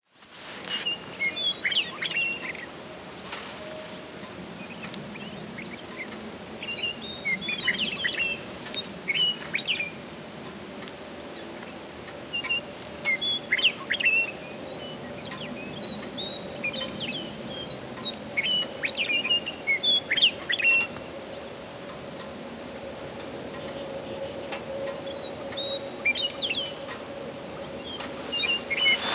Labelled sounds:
Western Meadowlark (Sturnella neglecta)
- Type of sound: call, song
- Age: adult
- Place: White's Valley, Box Elder Cty, Utah, United States
- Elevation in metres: 1600
- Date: 2022-09-06 7:58
- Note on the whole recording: Natural vocalization from a field full of Western Meadowlarks